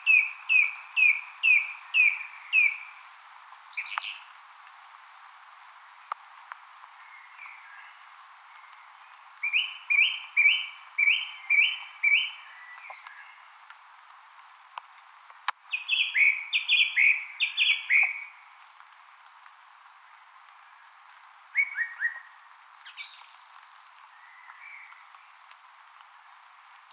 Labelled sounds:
Song Thrush (Turdus philomelos)
- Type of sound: song